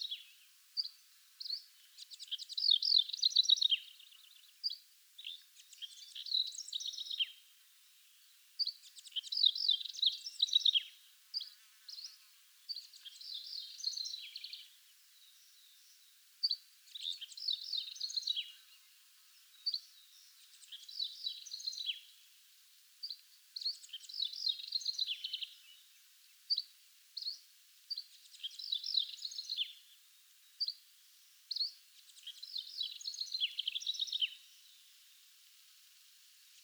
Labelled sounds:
American Dusky Flycatcher (Empidonax oberholseri)
- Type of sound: song